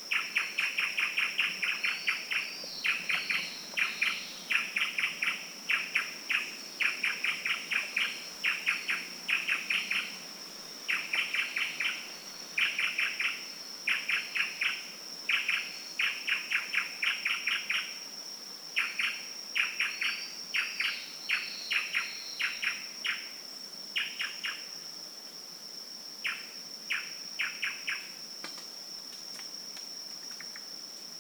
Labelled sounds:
Blue-backed Manakin (Chiroxiphia pareola)
- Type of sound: call